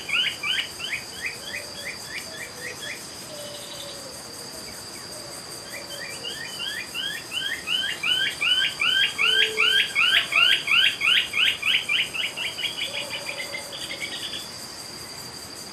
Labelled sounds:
Planalto Woodcreeper (Dendrocolaptes platyrostris)
- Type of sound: song